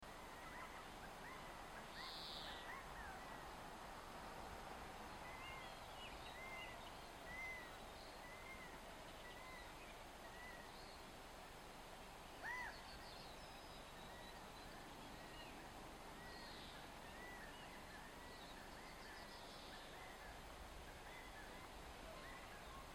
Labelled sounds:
California Quail (Callipepla californica)
- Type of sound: call
- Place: Lower Shotover, Queenstown Lakes District, Otago, New Zealand
- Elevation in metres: 320
- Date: 2014-10-02 16:00
- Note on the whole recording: Several birds calling from undergrowth. Introduced species